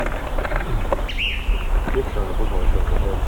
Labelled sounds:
Cassin's Kingbird (Tyrannus vociferans)
- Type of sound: call
- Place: Oaxaca, El Yagul Ruins, Mexico
- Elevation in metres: 1700
- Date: 1995-02-26